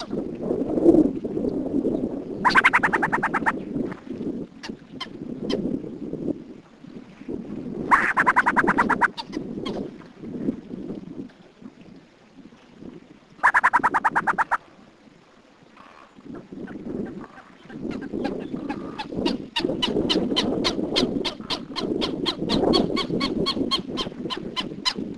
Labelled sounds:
Burrowing Owl (Athene cunicularia)
- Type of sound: call
- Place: Los Llanos, Apure, Venezuela
- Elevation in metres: 90
- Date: 2003-03-06 00:00